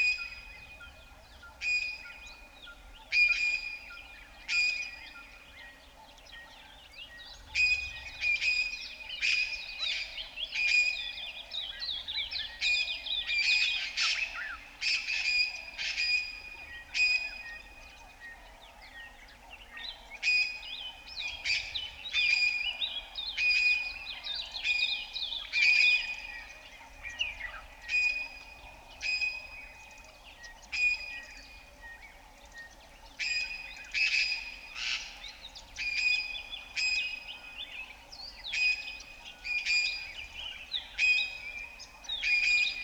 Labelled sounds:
Brown-necked Parrot (Poicephalus fuscicollis)
- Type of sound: call